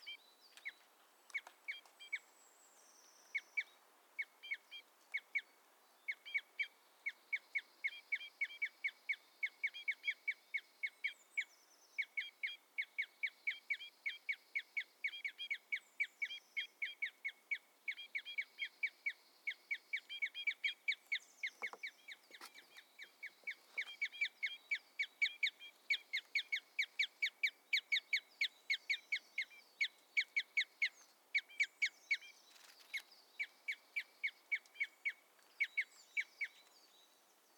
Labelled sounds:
Two-barred Crossbill (Loxia leucoptera)
- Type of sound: call
- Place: Fullerö golfklubb, Västerås, Sweden
- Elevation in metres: 20
- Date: 2015-02-14 08:30
- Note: Calls from a group of birds foraging in the top of a larch tree. Two types of calls, one is the trumpet call. The other call is maybe more similar to Red or Parrot Crossbill. I cannot find another recording of this call identified as Two-barred Crossbill. Maybe this was a mixed group?